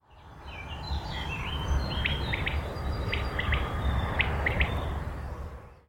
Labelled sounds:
Common Quail (Coturnix coturnix)
- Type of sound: song
- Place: Berlin, Berlin, Germany
- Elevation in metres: 70
- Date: 2013-06-02 00:00